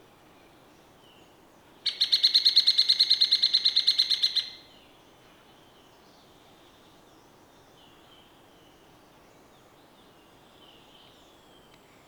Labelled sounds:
Crimson-breasted Woodpecker (Dryobates cathpharius)
- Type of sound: call